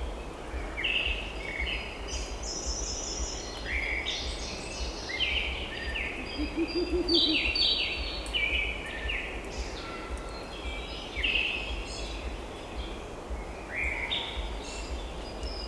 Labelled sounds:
Ural Owl (Strix uralensis)